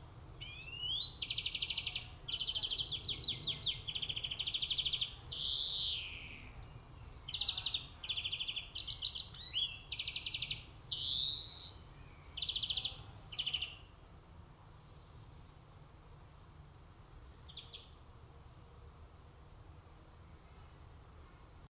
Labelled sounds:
European Greenfinch (Chloris chloris)
- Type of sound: song